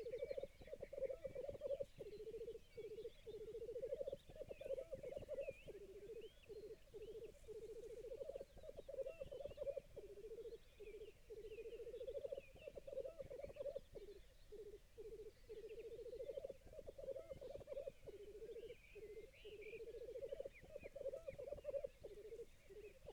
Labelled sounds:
Black Grouse (Lyrurus tetrix)